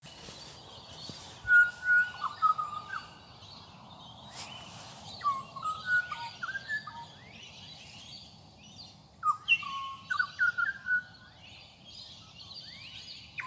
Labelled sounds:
Pied Butcherbird (Cracticus nigrogularis)
- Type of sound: dawn song
- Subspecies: picatus
- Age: adult
- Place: Pine Creek, Victoria Daly Region, Northern Territory, Australia
- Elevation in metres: 200
- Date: 2022-09-17 05:37
- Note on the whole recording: predawn song (different bird to that in recording XC759716)